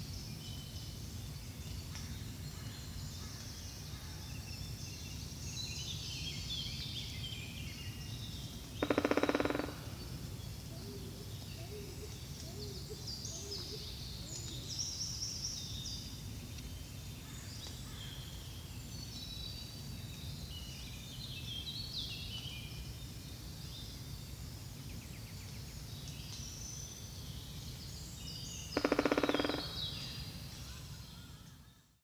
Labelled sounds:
Great Spotted Woodpecker (Dendrocopos major)
- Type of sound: drumming